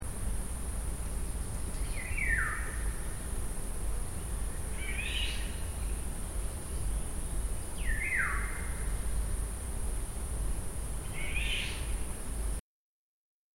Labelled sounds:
Eurasian Golden Oriole (Oriolus oriolus)
- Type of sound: call, song
- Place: Rammert, Dußlingen, Baden-Württemberg, Germany
- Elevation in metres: 460
- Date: 2011-07-09 18:25